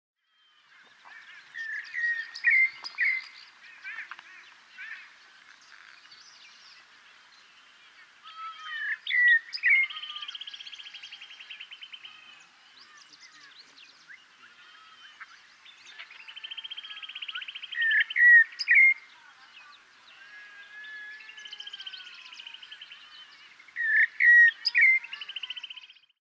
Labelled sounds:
Bare-eyed Thrush (Turdus tephronotus)
- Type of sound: song
- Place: Engikaret Lark plains woodland edge, Arusha, Tanzania
- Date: 2019-10-30 11:30